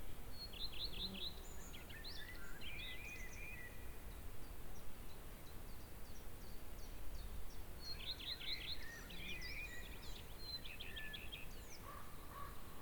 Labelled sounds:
Common Redstart (Phoenicurus phoenicurus)
- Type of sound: song
- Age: adult
- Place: Dubrava, Brescki rajon, Brest Region, Belarus
- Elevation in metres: 160
- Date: 2021-05-16 17:30
- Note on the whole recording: Hi. This might be song of Common Redstart?